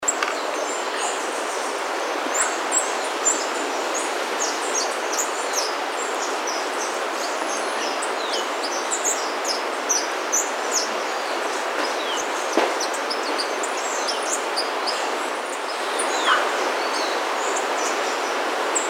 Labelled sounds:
Green-and-white Hummingbird (Elliotomyia viridicauda)
- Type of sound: call, song
- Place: Aguas Calientes, Cusco dept., Peru
- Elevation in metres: 2000
- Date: 2011-06-28 10:25
- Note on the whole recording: Natural vocalizations from several individuals in subcanopy of trees over courtyard of Machu Picchu Pueblo Hotel. Only A. viridicaudas were confirmed to be present at the site that day, hence the ID here